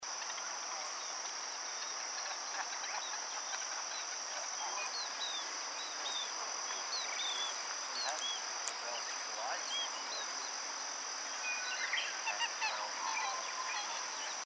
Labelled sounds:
Common Gallinule (Gallinula galeata)
- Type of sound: call
- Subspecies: sandvicensis
- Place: Hanalei NWR, Kauai County, Hawaii, United States
- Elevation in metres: 10
- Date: 2015-04-06 09:30